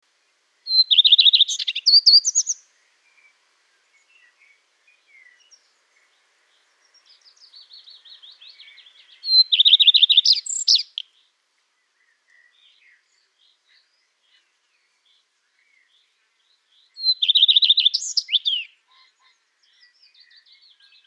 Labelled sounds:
Common Redstart (Phoenicurus phoenicurus)
- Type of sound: song
- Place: Tienne Breumont, Nismes, Namur, Belgium
- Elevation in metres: 190
- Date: 2018-05-20